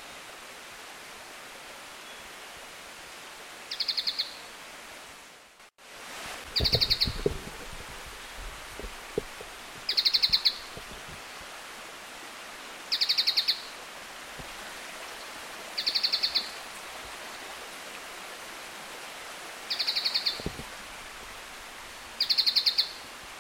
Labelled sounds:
Silvery-fronted Tapaculo (Scytalopus argentifrons)
- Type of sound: call